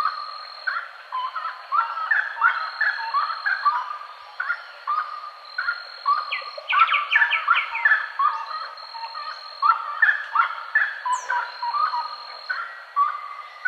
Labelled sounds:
Grey-cowled Wood Rail (Aramides cajaneus)
- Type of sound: song